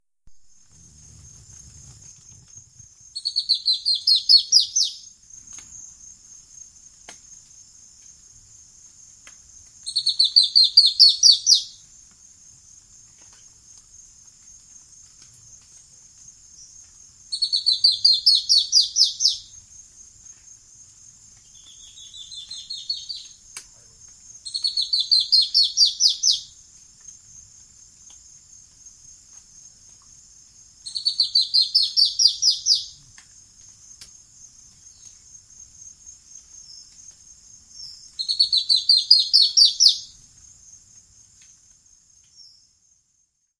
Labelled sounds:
Black-throated Antbird (Myrmophylax atrothorax)
- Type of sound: song
- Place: Shiripuno Lodge & Shiripuno Research Center, Ecuador
- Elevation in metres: 280
- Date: 2019-06-11 07:30
- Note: Old Forest Swamp with Moriche Palm Trees